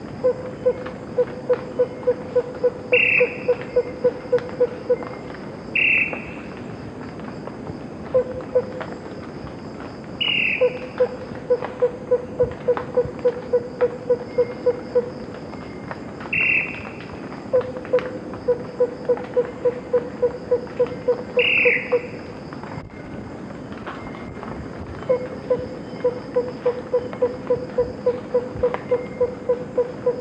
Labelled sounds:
Red-crowned Barbet (Psilopogon rafflesii)
- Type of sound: call
- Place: Central Catchment Nature Reserve, Singapore
- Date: 2020-12-30 07:38